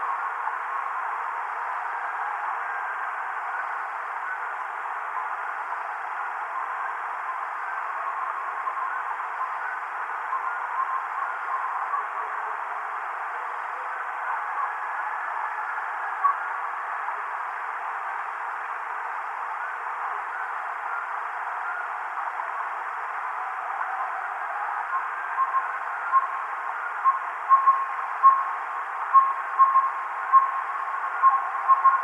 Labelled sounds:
Collared Owlet (Taenioptynx brodiei)
- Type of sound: song